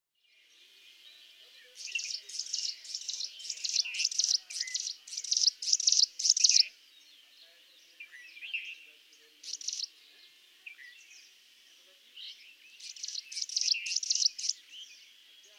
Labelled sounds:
Himalayan Prinia (Prinia crinigera)